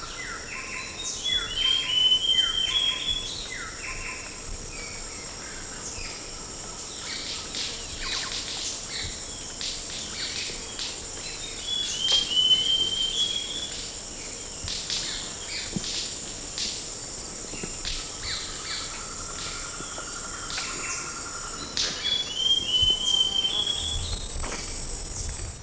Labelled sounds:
Amazonian Grosbeak (Cyanoloxia rothschildii)
- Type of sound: song
- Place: Noel Kempff Mercado National Park, Los Fierros, Bolivia
- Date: 2002-11-04 06:06
- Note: Perch height 1 m. Distance to mike: 30 m. series of songs. Habitat: Evergreen lowland forest, Terra firme forest. Ref: NKM04A303